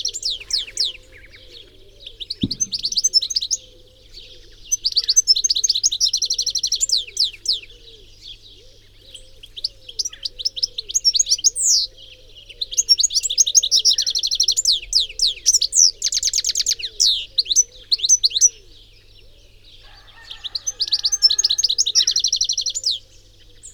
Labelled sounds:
European Goldfinch (Carduelis carduelis)
- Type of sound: song